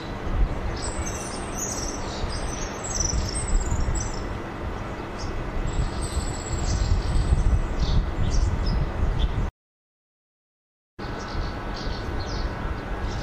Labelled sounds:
Little Swift (Apus affinis)
- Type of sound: flight call